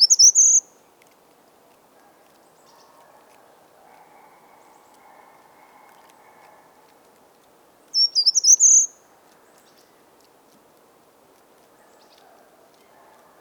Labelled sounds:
Short-toed Treecreeper (Certhia brachydactyla)
- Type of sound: song